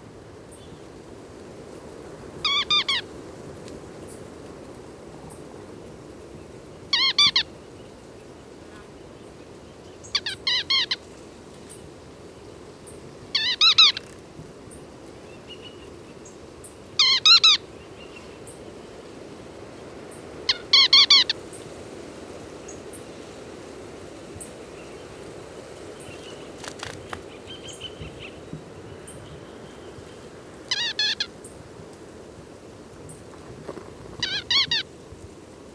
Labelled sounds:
Mouse-colored Tyrannulet (Phaeomyias murina)